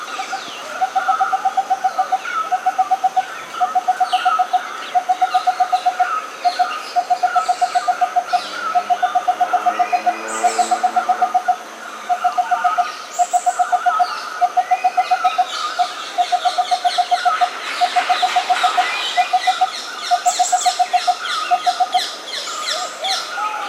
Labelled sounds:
Crimson-fronted Barbet (Psilopogon rubricapillus)
- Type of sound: song
- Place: Gangawatakorale (near Kandy), Kandy, Central Province, Sri Lanka
- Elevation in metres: 600
- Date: 2007-03-16 08:30
- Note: One in tree above road near Green Woods Lodge. Same bird as XC519937